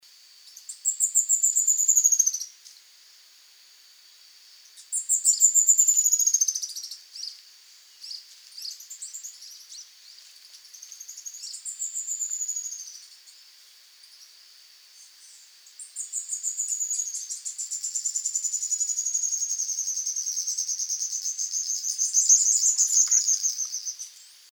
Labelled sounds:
Red-faced Spinetail (Cranioleuca erythrops)
- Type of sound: Song
- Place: Montezuma Peak Road, Pueblo Rico, Risaralda, W Andes - Tatama National Park, Colombia
- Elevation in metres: 1400
- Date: 2012-04-23 06:52
- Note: Edge of secondary growth near Finca Montezuma. After playback